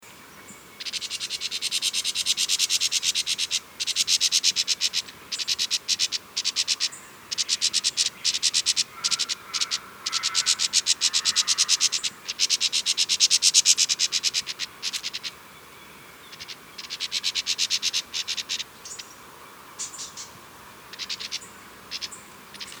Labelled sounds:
Tasmanian Scrubwren (Sericornis humilis)
- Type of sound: call
- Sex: male
- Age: adult
- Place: Sheffield, Kentish Council, Tasmania, Australia
- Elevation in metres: 340
- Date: 2020-06-24 09:00
- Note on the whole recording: In response to a scrubtit recording